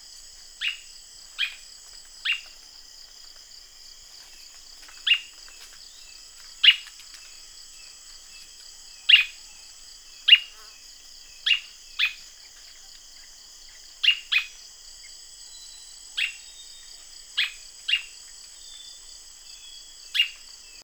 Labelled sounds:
Black-headed Antbird (Percnostola rufifrons)
- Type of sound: call